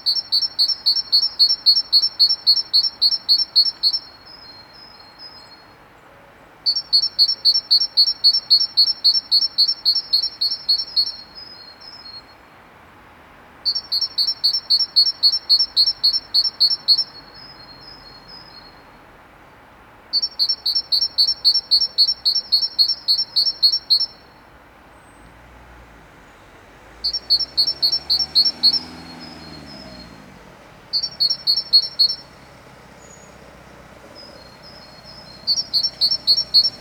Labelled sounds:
Great Tit (Parus major)
- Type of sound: song